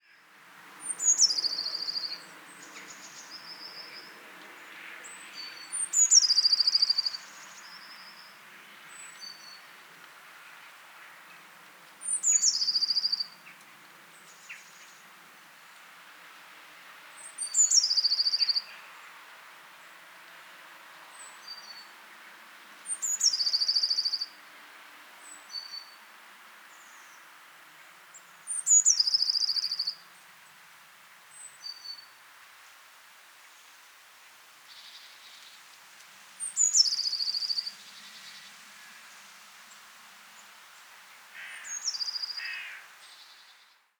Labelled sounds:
Eurasian Blue Tit (Cyanistes caeruleus)
- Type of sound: song
- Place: Cordes-sur-Ciel, Tarn, Occitanie, France
- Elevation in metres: 220
- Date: 2017-02-19 14:40